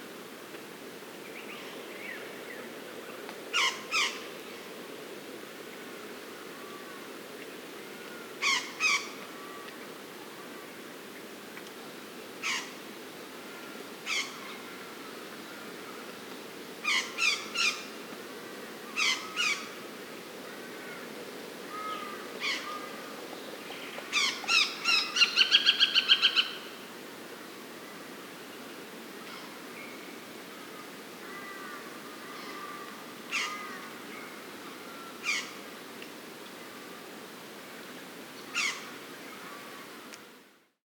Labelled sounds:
White-plumed Honeyeater (Ptilotula penicillata)
- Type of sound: call